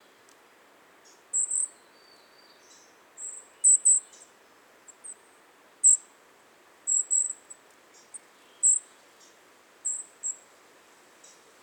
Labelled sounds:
Golden-crowned Kinglet (Regulus satrapa)
- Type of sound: call
- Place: Pacific Rim National Park Reserve (near Ucluelet), Alberni-Clayoquot, British Columbia, Canada
- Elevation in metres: 40
- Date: 2003-07-11 06:20
- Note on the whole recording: calls while feeding; HPF 250Hz for background surf